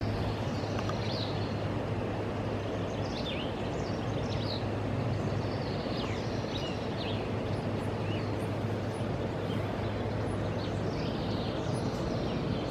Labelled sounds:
Plumbeous Vireo (Vireo plumbeus)
- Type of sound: song
- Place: Environmental Learning Center, Fort Collins, Larimer Cty., Colorado, United States
- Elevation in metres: 1500
- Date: 2019-05-17 09:30
- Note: in mature cottonwood